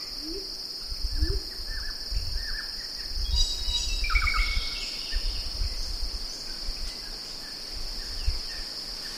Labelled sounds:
Spangled Drongo (Dicrurus bracteatus)
- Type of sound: call
- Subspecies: morotensis
- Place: East Morotai, Morotai Island, North Maluku, Indonesia
- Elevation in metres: 600
- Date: 2014-07-02 08:12